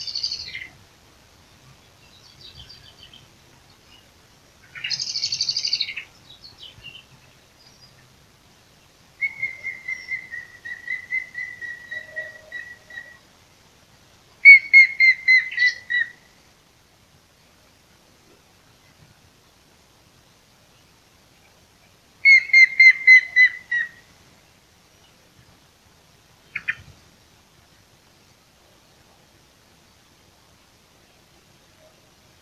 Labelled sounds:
Grey-headed Woodpecker (Picus canus)